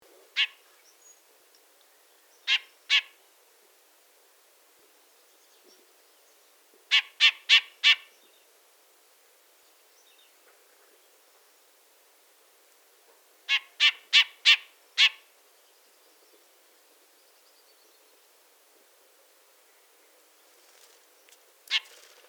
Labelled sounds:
Scott's Oriole (Icterus parisorum)
- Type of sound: call
- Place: Guadalupe Mountains National Park, Culberson Co., Texas, United States
- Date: 2009-05-15 17:30